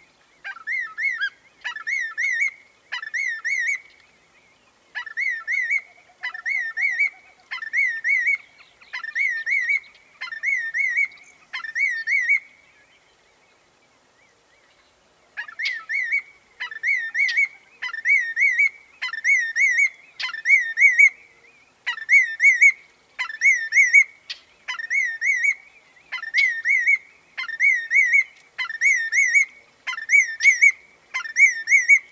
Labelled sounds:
Willet (Tringa semipalmata)
- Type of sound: song